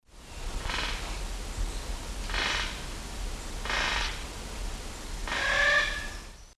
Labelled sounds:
Black-billed Mountain Toucan (Andigena nigrirostris)
- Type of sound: call, song
- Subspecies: spilorhynchus
- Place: Hacienda Las Cruces, area La Ceja-Toche, Mpio Ibague, Tolima, Colombia
- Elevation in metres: 2800
- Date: 1998-06-18
- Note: Coordinates: 4º31’44”N 75º26’51”W